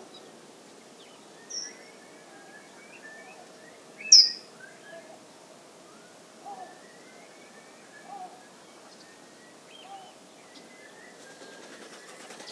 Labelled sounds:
Dunnock (Prunella modularis)